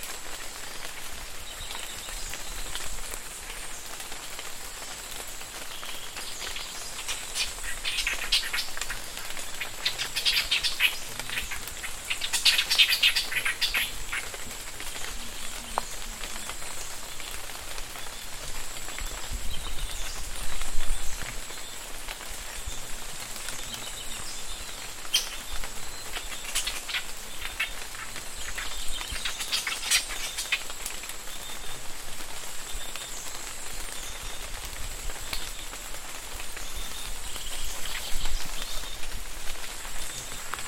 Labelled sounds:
Stripe-backed Wren (Campylorhynchus nuchalis)